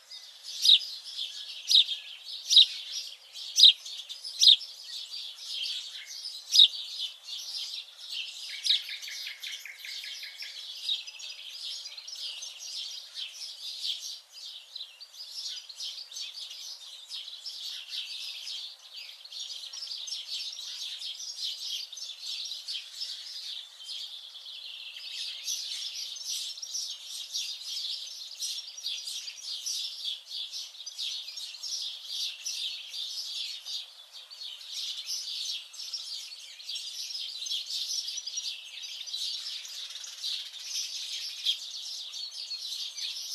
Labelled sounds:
House Sparrow (Passer domesticus)